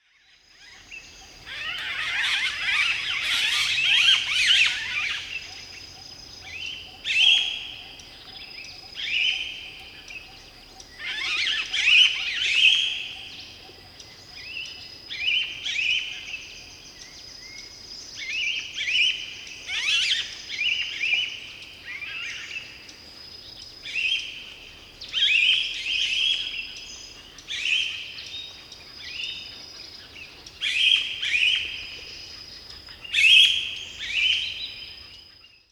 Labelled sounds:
Large Cuckooshrike (Coracina macei)
- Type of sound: call, song
- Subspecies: siamensis
- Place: Thikhong Substation, Thung Yai Naresuan Wildlife Sanctuary, Thailand
- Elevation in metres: 800
- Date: 2017-12-09 07:30